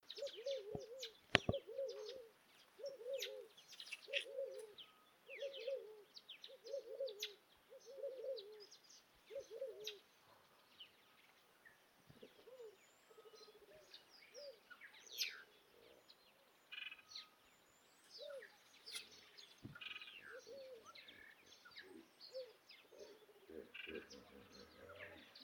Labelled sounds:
Mourning Collared Dove (Streptopelia decipiens)
- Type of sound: song
- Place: Galdessa Camp, Tsavo East, Taita-Taveta County, Kenya
- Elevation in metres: 340
- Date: 2015-10-24 06:00